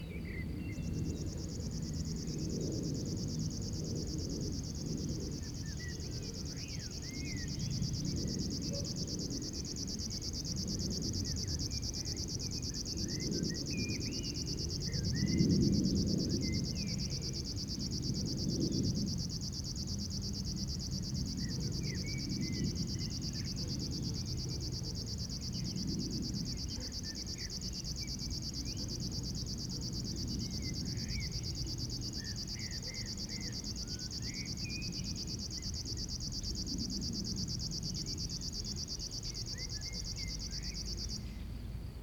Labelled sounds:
River Warbler (Locustella fluviatilis)
- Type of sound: song
- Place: Einbettl West (near Starnberg), Oberbayern, Bayern, Germany
- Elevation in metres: 600
- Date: 2019-06-04 19:20